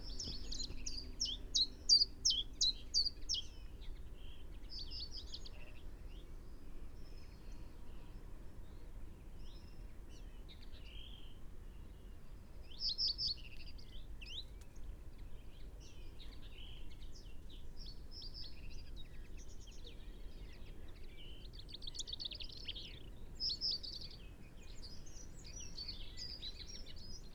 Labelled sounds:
Common Reed Bunting (Emberiza schoeniclus)
- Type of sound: song
- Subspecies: schoeniclus
- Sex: male
- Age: adult
- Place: Ryedale District (near Helperthorpe), North Yorkshire, England, United Kingdom
- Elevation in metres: 80
- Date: 2023-03-31 07:25